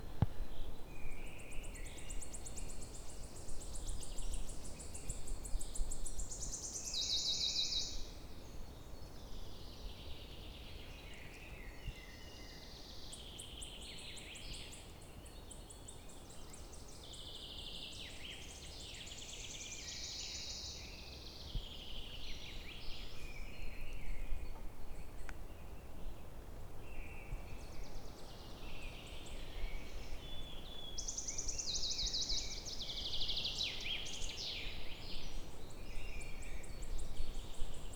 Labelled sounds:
Wood Warbler (Phylloscopus sibilatrix)
- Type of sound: aberrant, song
- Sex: male
- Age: adult
- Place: Újezd, Zlín, Zlínský kraj, Czech Republic
- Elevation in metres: 500
- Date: 2019-04-27 8:16